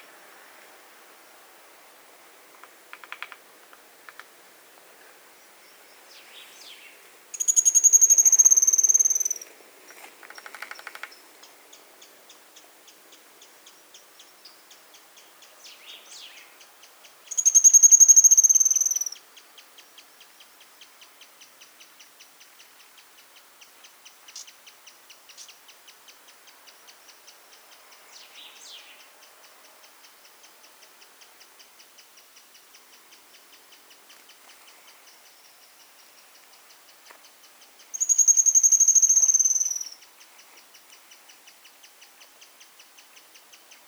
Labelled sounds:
Ocellated Piculet (Picumnus dorbignyanus)